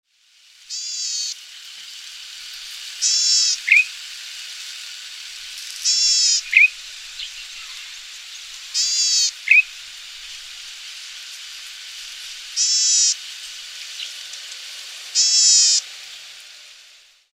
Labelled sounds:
Golden-headed Cisticola (Cisticola exilis)
- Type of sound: song
- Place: Lore Lindu National Park, Sulawesi, Indonesia
- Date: 2006-10-02